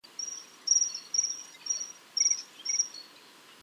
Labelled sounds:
Peregrine Falcon (Falco peregrinus)
- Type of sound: begging call
- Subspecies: peregrinus
- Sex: female
- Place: Warszawa, Warszawa, mazowieckie, Poland
- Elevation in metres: 80
- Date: 2015-02-15 13:40